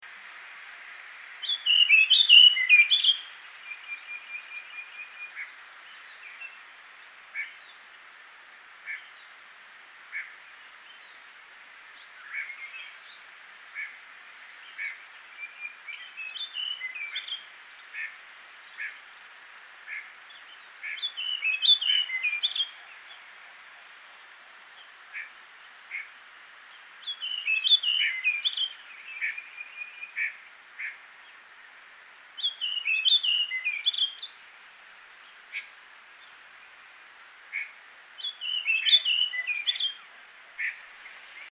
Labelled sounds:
Olive Thrush (Turdus olivaceus)
- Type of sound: song
- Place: Minunu Hut, Mt. Mulanje, Southern Region, Malawi
- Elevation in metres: 2000
- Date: 2023-09-30